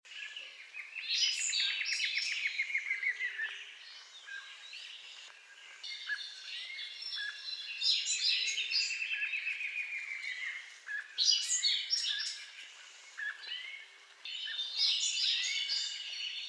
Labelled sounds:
Ivory-billed Woodcreeper (Xiphorhynchus flavigaster)
- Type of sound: song
- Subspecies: mentalis
- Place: Reserva Ecológica Sierra de San Juan--La Noria, Nayarit, Mexico
- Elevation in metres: 1400
- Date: 2019-04-24 06:22